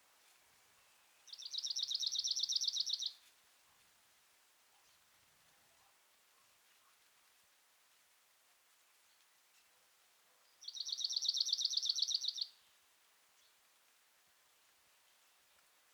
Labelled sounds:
Cirl Bunting (Emberiza cirlus)
- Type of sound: song